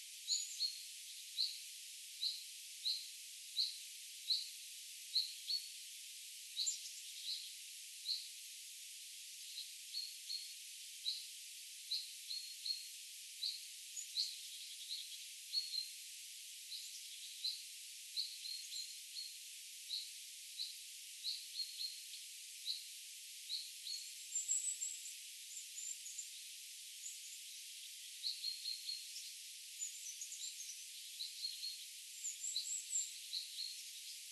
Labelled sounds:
Common Chaffinch (Fringilla coelebs)